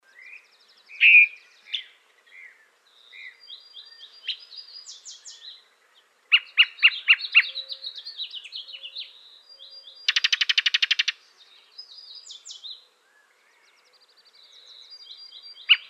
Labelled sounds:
Yellow-breasted Chat (Icteria virens)
- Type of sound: song
- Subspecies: auricollis
- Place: San Bernardino National Wildlife Refuge, Cochise County, Arizona, United States
- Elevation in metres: 1100
- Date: 2015-04-30 09:48